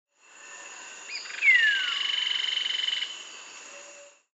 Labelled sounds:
Golden-collared Woodpecker (Veniliornis cassini)
- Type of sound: call
- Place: Mozeskreek area, W Suriname, Suriname
- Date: 2014-03-13 08:00